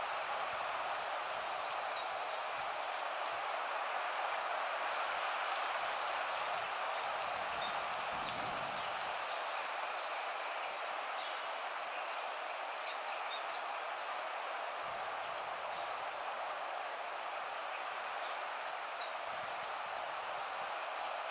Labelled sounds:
Western Spindalis (Spindalis zena)
- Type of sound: call